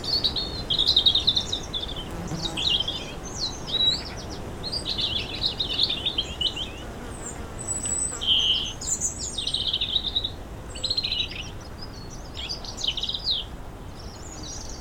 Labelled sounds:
European Robin (Erithacus rubecula)